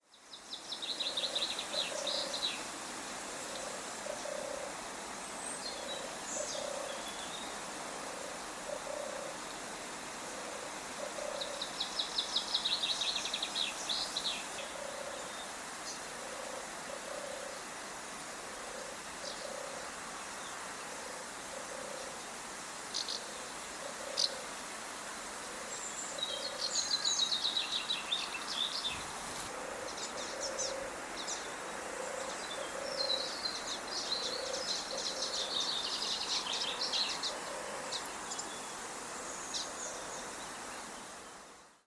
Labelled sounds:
European Turtle Dove (Streptopelia turtur)
- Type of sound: song
- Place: Estuário do Âncora, Caminha, Viana do Castelo, Portugal
- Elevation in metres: 0
- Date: 2021-06-11 13:28